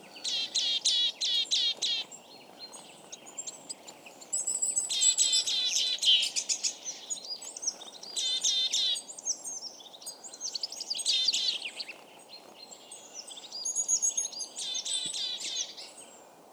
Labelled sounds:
Willow Tit (Poecile montanus)
- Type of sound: alarm call, call
- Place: Kåddis, Umeå, Västerbottens län, Sweden
- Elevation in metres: 60
- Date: 2017-04-24 09:30